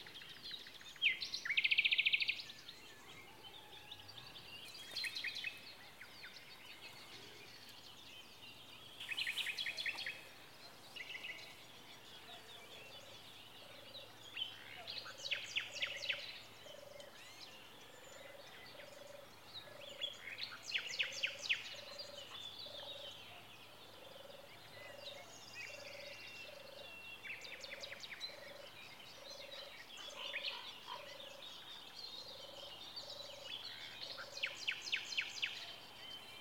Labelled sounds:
Common Nightingale (Luscinia megarhynchos)
- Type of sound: song